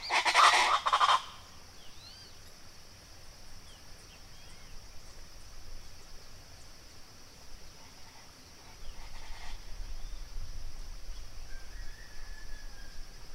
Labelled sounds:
Colombian Chachalaca (Ortalis columbiana)
- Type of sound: song